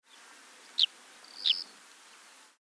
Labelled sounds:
Capped Wheatear (Oenanthe pileata)
- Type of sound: call
- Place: Chikuni, Bangweulu, Zambia
- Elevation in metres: 1200
- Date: 2020-07-22